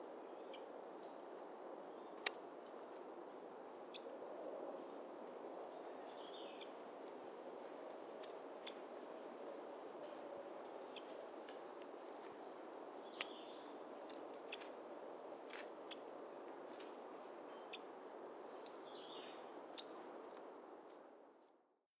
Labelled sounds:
Orange-billed Sparrow (Arremon aurantiirostris)
- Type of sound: call
- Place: Metropolitan Park, Panama city, Panama
- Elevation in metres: 100
- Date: 2019-01-25 08:30